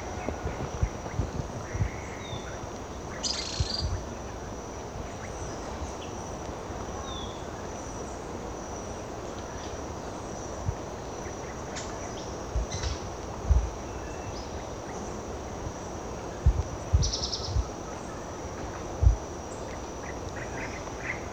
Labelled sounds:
Ecuadorian Tyrannulet (Phylloscartes gualaquizae)